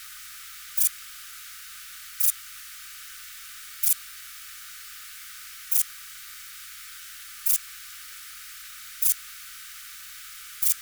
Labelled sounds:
Maquis Bush-cricket (Rhacocleis silvestrii)
- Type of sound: calling song